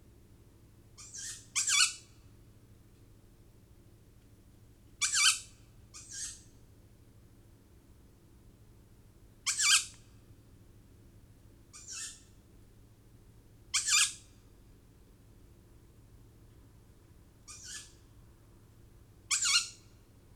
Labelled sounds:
Tawny Owl (Strix aluco)
- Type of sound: begging call